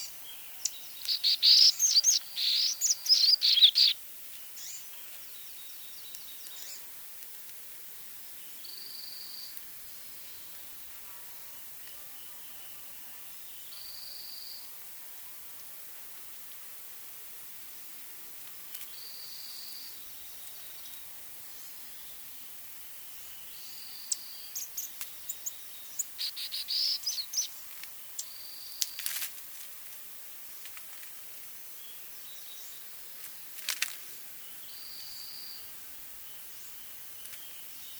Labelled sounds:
Townsend's Warbler (Setophaga townsendi)